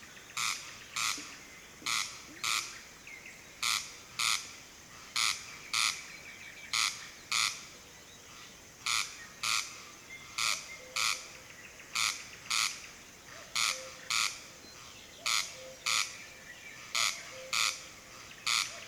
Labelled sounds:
Corn Crake (Crex crex)
- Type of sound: song